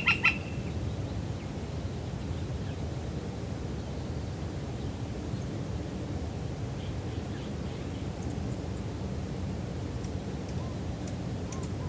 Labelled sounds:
Northern Flicker (Colaptes auratus)
- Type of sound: call